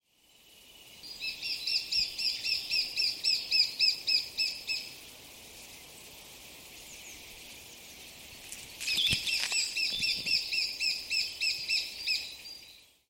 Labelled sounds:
Lesser Spotted Woodpecker (Dryobates minor)
- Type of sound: song
- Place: Mölndal, Mölndal Municipality, Västra Götalands län, Sweden
- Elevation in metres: 50
- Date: 2024-04-03 08:15
- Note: high-pass filter 1500 Hz. shortened intervals